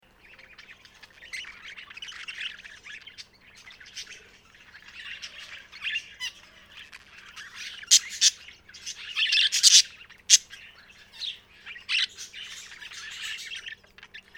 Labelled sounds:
Budgerigar (Melopsittacus undulatus)
- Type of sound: call
- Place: Hernando Beach, Hernando Co., Florida, United States
- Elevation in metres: 0
- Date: 2012-05-23 07:15
- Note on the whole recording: natural vocalization; calls from a few individuals among a group of 25 or so birds, all nesting in one back yard in 'Budgie boxes'. These are some of the last remnants of a once well establish population in the St. Petersburg area